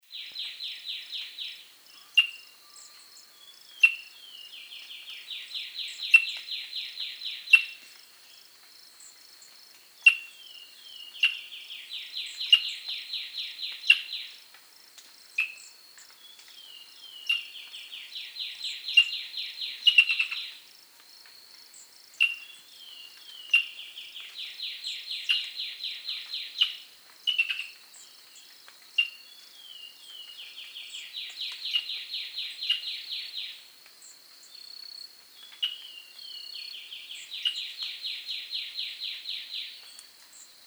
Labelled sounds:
Slaty Bristlefront (Merulaxis ater)
- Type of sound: call
- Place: Ubatuba, SP. Folha Seca, Brazil
- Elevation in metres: 10
- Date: 1998-06-14 07:55
- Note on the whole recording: near stream in humid forest - female-plumaged bird